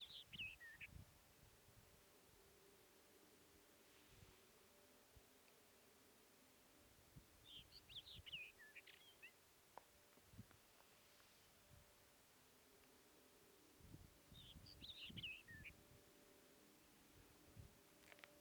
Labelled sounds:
White-crowned Wheatear (Oenanthe leucopyga)
- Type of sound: song
- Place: سكاكا, منطقة الجوف, Saudi Arabia
- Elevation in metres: 650
- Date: 2021-11-13 06:30